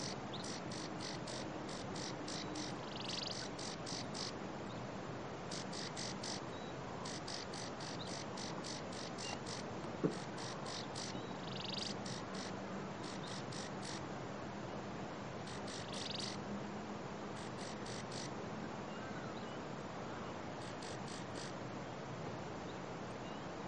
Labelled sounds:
Karoo Prinia (Prinia maculosa)
- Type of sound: alarm call